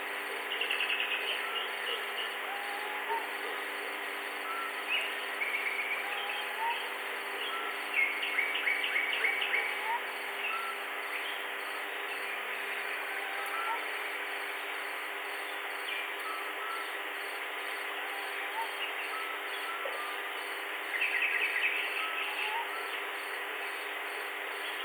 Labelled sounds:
Tawny Owl (Strix aluco)
- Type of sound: song